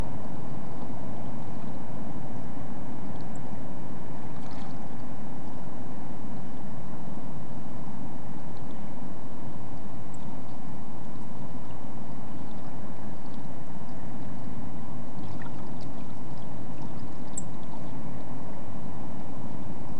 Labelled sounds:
Song Thrush (Turdus philomelos)
- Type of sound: nocturnal flight call
- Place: Ballyvoge, Cork, County Cork, Ireland
- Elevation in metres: 50
- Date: 2021-09-29 02:00